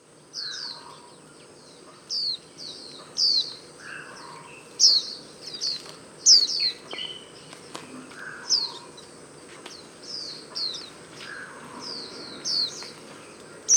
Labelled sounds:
Swinhoe's White-eye (Zosterops simplex)
- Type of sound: call
- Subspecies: simplex
- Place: Jiji Township, Taiwan
- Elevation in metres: 260
- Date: 2020-10-23 08:00